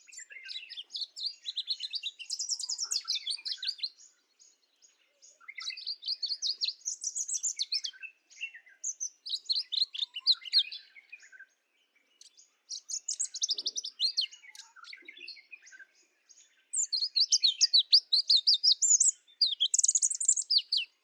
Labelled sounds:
Pallas's Leaf Warbler (Phylloscopus proregulus)
- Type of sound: subsong